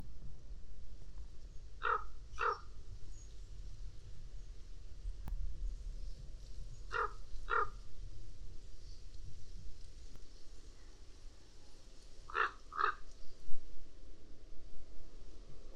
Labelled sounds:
Northern Raven (Corvus corax)
- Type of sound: call
- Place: Copper Lane, Meath, County Meath, Ireland
- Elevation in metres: 90
- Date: 2022-07-12 16:30